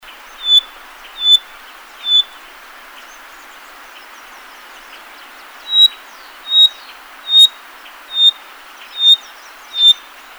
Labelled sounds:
Pygmy Batis (Batis perkeo)
- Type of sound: song
- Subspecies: leucoptera
- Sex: male
- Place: Dawa river, Ethiopia
- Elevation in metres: 750
- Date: 2011-11-11 06:12
- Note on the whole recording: Three series with original break in middle, first series probably incomplete